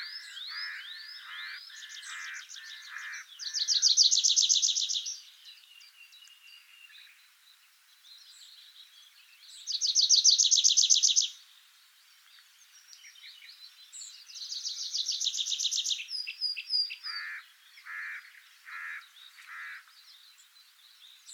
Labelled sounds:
Tree Pipit (Anthus trivialis)
- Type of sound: song